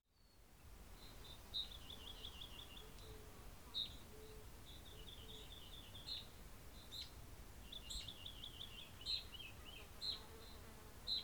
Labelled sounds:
Canyon Wren (Catherpes mexicanus)
- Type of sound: call, song
- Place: Picture Canyon, Baca County, Colorado, United States
- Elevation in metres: 1300
- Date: 2016-06-09 13:04